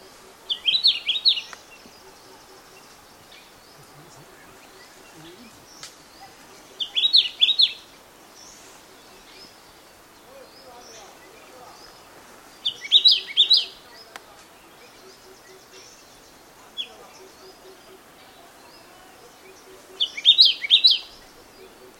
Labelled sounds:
Bianchi's Warbler (Phylloscopus valentini)
- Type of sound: song
- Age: adult
- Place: Jiuzhaigou National Park, Sichuan, China
- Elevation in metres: 2500
- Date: 2016-05-28 09:00